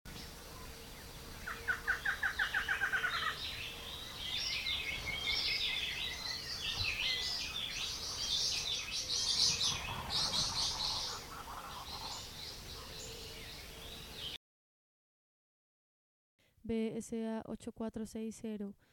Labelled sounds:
Spectacled Parrotlet (Forpus conspicillatus)
- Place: Vereda Los Bohíos, Hacienda Tintiná, Cuenca río Tapias, Guadual y borde de cañada, Colombia
- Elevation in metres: 830
- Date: 2002-03-04